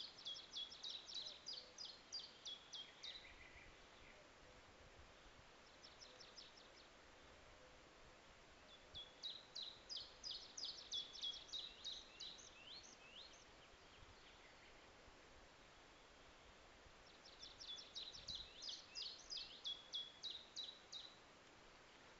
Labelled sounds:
Common Chiffchaff (Phylloscopus collybita)
- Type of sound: song